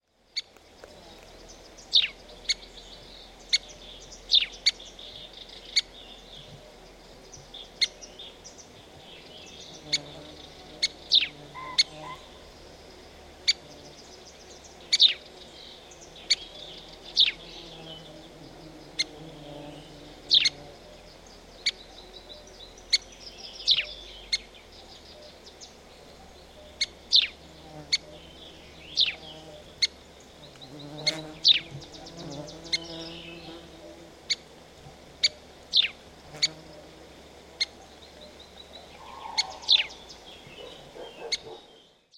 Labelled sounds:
Lesser Spotted Woodpecker (Dryobates minor)
- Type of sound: call
- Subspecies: amurensis
- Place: Muraviovka Park, Russian Federation
- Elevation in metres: 120
- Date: 2016-06-19 14:36